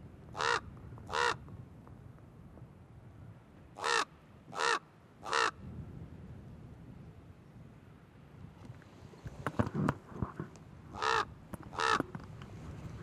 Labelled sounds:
Northern Raven (Corvus corax)
- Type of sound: call